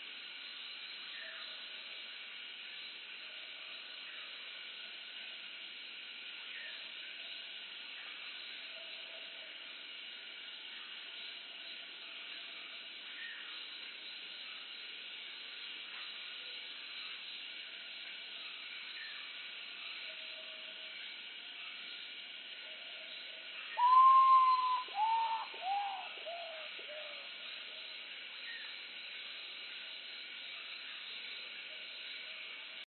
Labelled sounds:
Common Potoo (Nyctibius griseus)
- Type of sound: song